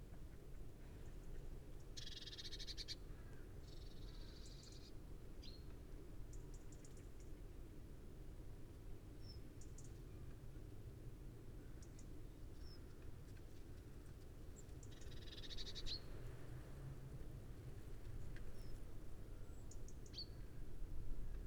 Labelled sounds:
Eurasian Blue Tit (Cyanistes caeruleus)
- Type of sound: call
- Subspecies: obscurus
- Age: adult
- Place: Ryedale District, (near Helperthorpe), North Yorkshire, England, United Kingdom
- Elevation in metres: 80
- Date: 2020-12-27 08:16